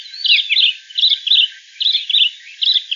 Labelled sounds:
Long-billed Crombec (Sylvietta rufescens)
- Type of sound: song
- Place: Klerksdorp, Southern DC, North West, South Africa
- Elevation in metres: 1400
- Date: 2019-02-05 05:30
- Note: Bird calling from thick bush